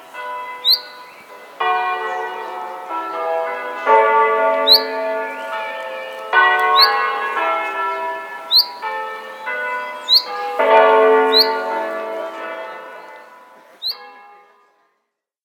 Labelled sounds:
Common Chaffinch (Fringilla coelebs)
- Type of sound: call